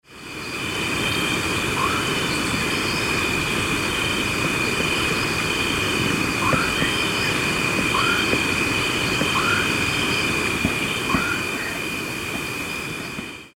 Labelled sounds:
Blackish Nightjar (Nyctipolus nigrescens)
- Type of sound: flight call
- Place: Napo: km 3 Narupa-Loreto road, Ecuador
- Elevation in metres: 1350
- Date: 1992-10-10 20:30